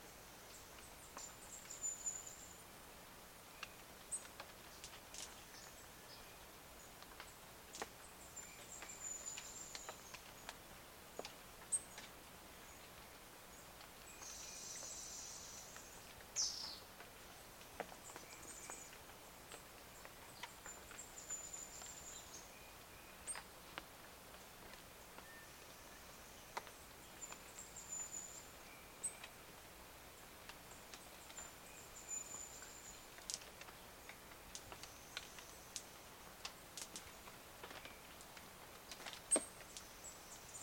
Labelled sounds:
Rufous-headed Pygmy Tyrant (Pseudotriccus ruficeps)